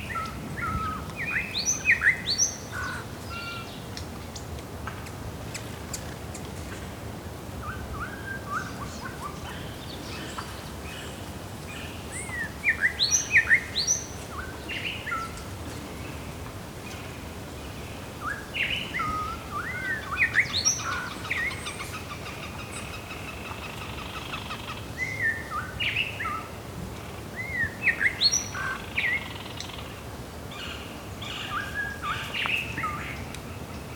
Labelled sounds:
Blue Mockingbird (Melanotis caerulescens)
- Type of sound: song